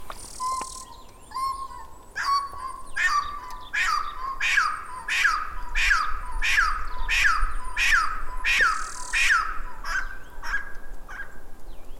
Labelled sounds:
Long-tailed Wood Partridge (Dendrortyx macroura)
- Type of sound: song
- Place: Ocuilan, Estado de México, Mexico
- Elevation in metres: 2800
- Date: 2019-03-09 16:30
- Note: Lagunas de Zempoala